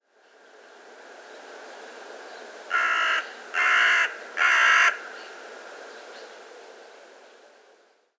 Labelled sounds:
Hooded Crow (Corvus cornix)
- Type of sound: flight call
- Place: Tychy Hetmańska (near Tychy), Tychy, śląskie, Poland
- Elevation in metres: 260
- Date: 2019-06-28 05:01
- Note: Urban area, high pass filter 400 Hz 48 dB, ZOOM H1